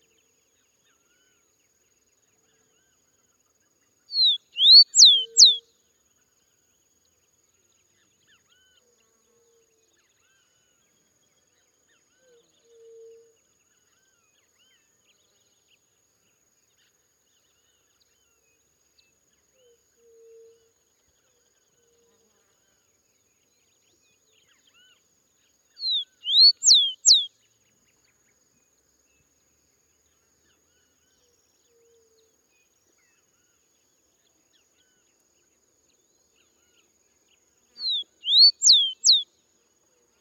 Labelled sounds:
Rufous-collared Sparrow (Zonotrichia capensis)
- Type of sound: song